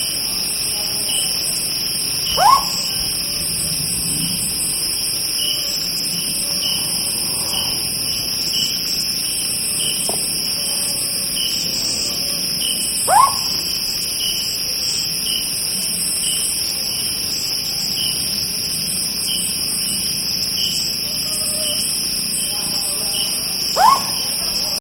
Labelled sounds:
Sunda Scops Owl (Otus lempiji)